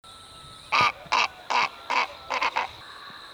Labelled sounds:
Black-headed Heron (Ardea melanocephala)
- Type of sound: alarm call
- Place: Murungaru area, North Kinangop, Nyandarua County, Kenya
- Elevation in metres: 2400
- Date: 2020-03-12 08:00